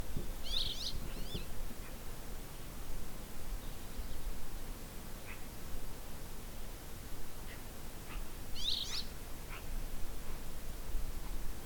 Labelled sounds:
Rock Sparrow (Petronia petronia)
- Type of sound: call
- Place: Ishak Pasa, Doğubeyazıt, Ağrı Province, Turkey
- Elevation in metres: 2000
- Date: 2013-07-10 06:00